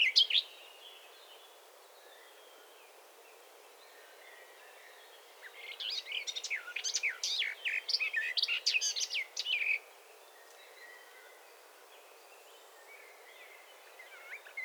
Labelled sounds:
Garden Warbler (Sylvia borin)
- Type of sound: song